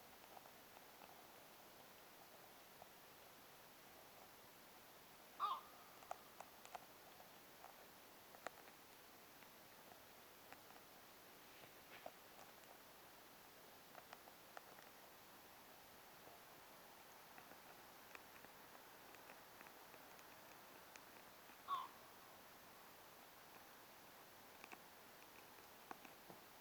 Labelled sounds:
Eurasian Bittern (Botaurus stellaris)